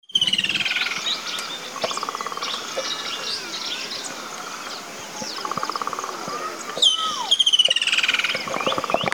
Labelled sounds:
Woodland Kingfisher (Halcyon senegalensis)
- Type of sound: call
- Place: Kibungo area, Rwanda
- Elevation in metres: 1430
- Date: 2010-09-06 06:48